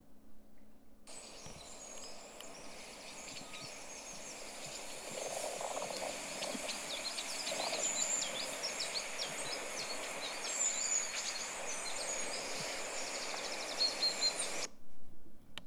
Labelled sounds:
Common Chiffchaff (Phylloscopus collybita)
- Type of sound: song, subsong
- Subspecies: tristis
- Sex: male
- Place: North Norfolk District (near Wells-next-the-Sea), Norfolk, England, United Kingdom
- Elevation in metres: 0
- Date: 2021-11-30 11:00